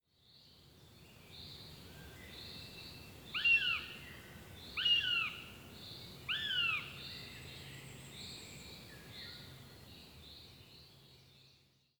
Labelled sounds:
Northern Goshawk (Accipiter gentilis)
- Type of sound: call
- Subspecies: gentilis
- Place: Naturpark Stromberg-Heuchelberg, Baden-Württemberg, Germany
- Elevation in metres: 400
- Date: 2020-05-17 08:45